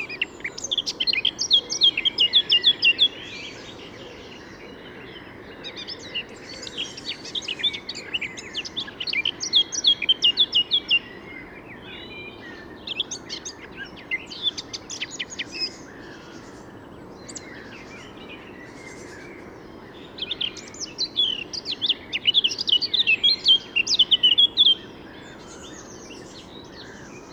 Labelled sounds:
Garden Warbler (Sylvia borin)
- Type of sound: song